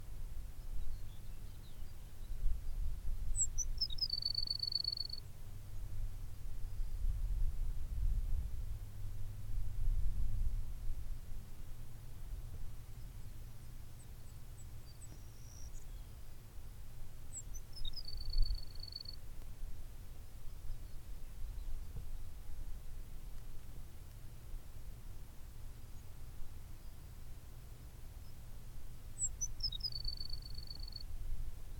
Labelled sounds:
Baird's Sparrow (Centronyx bairdii)
- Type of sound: song
- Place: Newell County No. 4 (near Rolling Hills), Division No. 2, Alberta, Canada
- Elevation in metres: 750
- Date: 2018-07-12 8:24